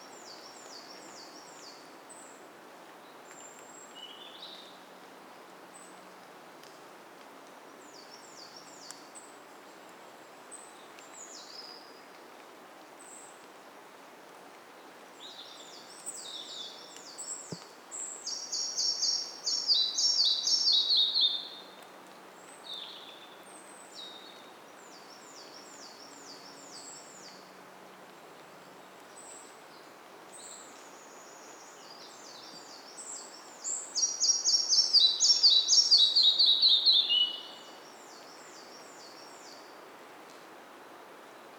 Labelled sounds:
Red-breasted Flycatcher (Ficedula parva)
- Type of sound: song